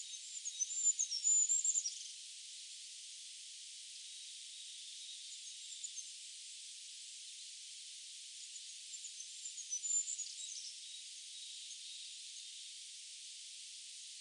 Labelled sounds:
Goldcrest (Regulus regulus)
- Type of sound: song